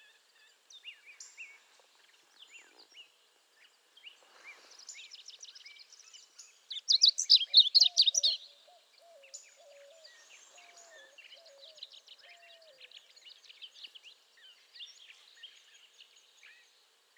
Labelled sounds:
Varied Bunting (Passerina versicolor)
- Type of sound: song